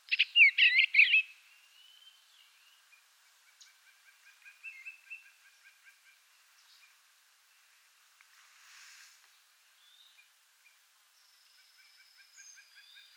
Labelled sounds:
Eastern Bluebird (Sialia sialis)
- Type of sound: song